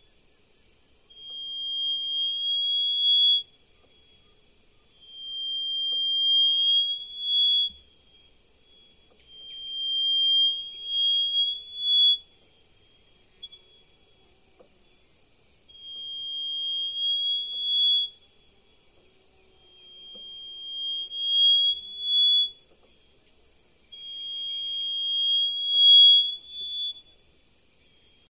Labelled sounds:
Black-and-gold Cotinga (Lipaugus ater)
- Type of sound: song